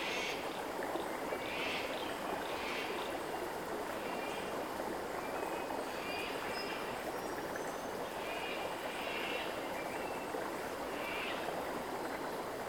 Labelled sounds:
Sulphur-crested Cockatoo (Cacatua galerita)
- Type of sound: call